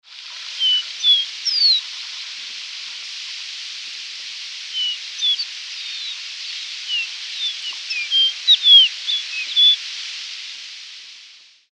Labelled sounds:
Tawny-bellied Seedeater (Sporophila hypoxantha)
- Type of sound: song
- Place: Arroyo Saladillo, 25 de Mayo, Buenos Aires, Argentina
- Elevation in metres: 25
- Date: 2006-02-17